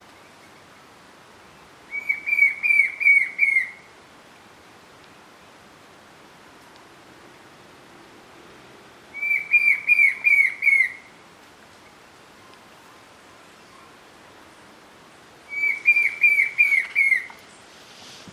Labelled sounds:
White-shouldered Fire-eye (Pyriglena leucoptera)
- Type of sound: song
- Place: Balneário Camboriú, Balneário Camboriú, Santa Catarina, Brazil
- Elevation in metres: 70
- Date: 2014-08-19 09:30